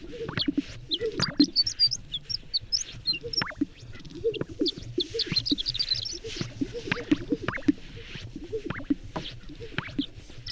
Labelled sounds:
Sage Grouse (Centrocercus urophasianus)
- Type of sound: lekking